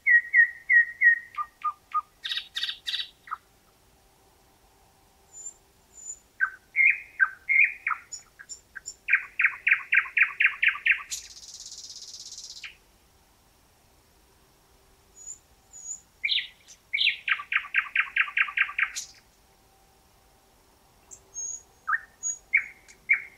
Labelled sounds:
Thrush Nightingale (Luscinia luscinia)
- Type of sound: song